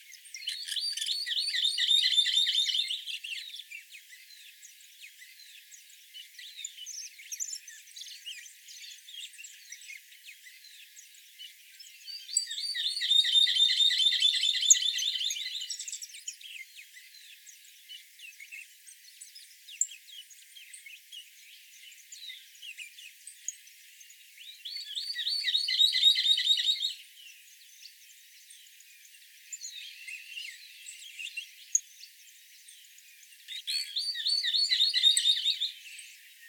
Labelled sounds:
Scimitar-billed Woodcreeper (Drymornis bridgesii)
- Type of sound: song
- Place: José de la Quintana, Santa María, Córdoba, Argentina
- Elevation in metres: 500
- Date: 2023-07-29 11:00